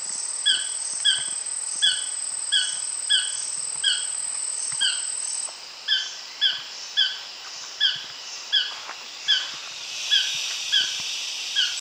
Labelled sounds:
Saffron-crested Tyrant-Manakin (Neopelma chrysocephalum)
- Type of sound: call